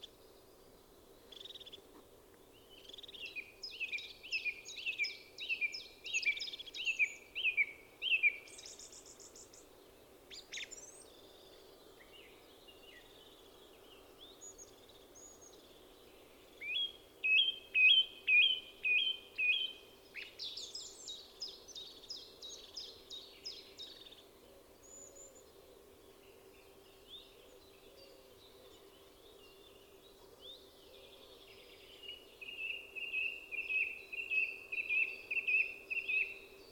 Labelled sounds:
Song Thrush (Turdus philomelos)
- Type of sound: song